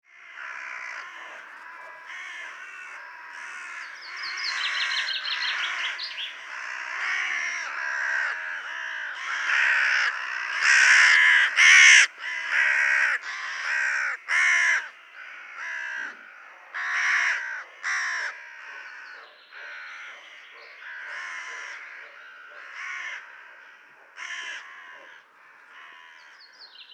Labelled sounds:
Hooded Crow (Corvus cornix)
- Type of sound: call
- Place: Kråks skjutfält, Karlsborg, Västergötland, Sweden
- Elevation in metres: 100
- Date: 2019-06-15 04:21